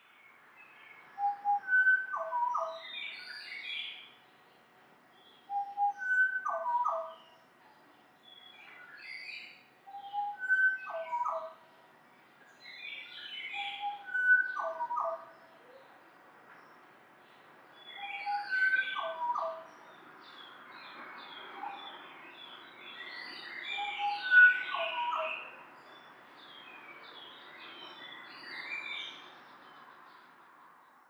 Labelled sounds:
Tropical Boubou (Laniarius major)
- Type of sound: song
- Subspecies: major
- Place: Rohero, Bujumbura Mairie, Burundi
- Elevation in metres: 850
- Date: 2020-02-05 07:30